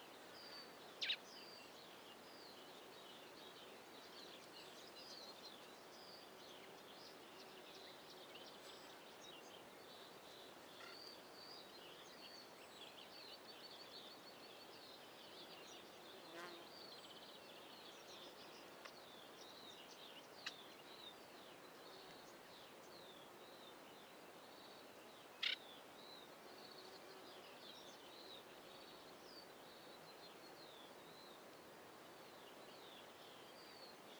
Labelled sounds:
Marsh Warbler (Acrocephalus palustris)